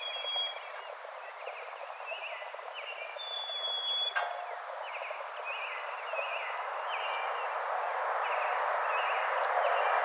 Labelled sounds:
White-throated Sparrow (Zonotrichia albicollis)
- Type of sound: song